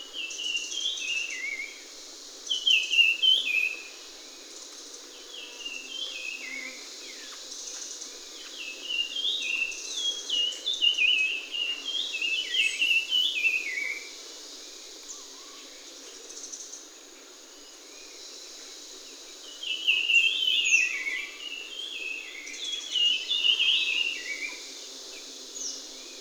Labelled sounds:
Brown-cheeked Fulvetta (Alcippe poioicephala)
- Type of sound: call